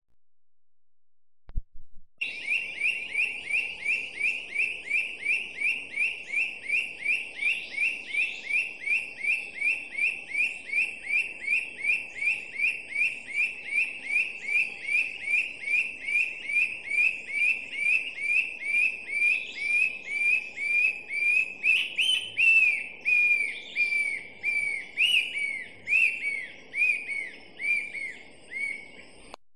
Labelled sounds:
Black-breasted Puffbird (Notharchus pectoralis)
- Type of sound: Song
- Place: Cerro Azul, Panama, Panama
- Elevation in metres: 300
- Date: 2011-04-16 10:00